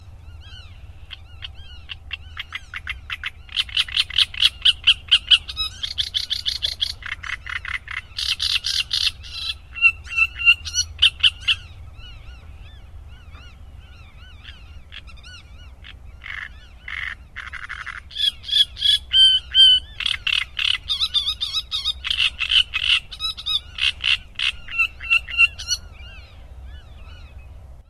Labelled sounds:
Great Reed Warbler (Acrocephalus arundinaceus)
- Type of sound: song
- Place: Graafstroom (near Brandwijk), Liesveld, South Holland, Netherlands
- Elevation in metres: 0
- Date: 2012-05-23 20:30
- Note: Singing male in a small band of reed in good weather conditions